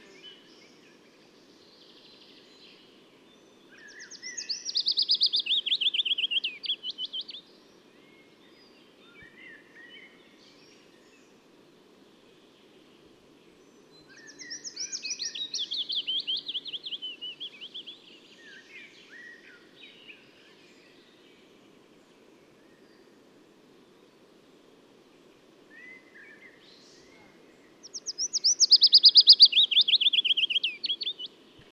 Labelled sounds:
Willow Warbler (Phylloscopus trochilus)
- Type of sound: song